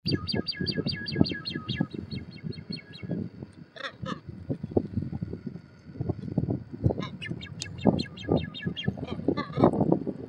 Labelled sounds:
Upland Goose (Chloephaga picta)
- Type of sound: call
- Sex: male
- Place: Sealion Island, Falklands, United Kingdom
- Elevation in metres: 0
- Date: 2011-12-03 21:30